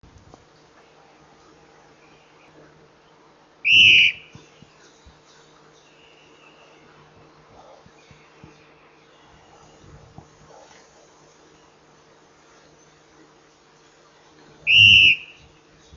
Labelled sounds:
Highland Elaenia (Elaenia obscura)
- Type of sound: call
- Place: Calilegua National Park, Jujuy, Argentina
- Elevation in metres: 850
- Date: 2003-10-20 09:00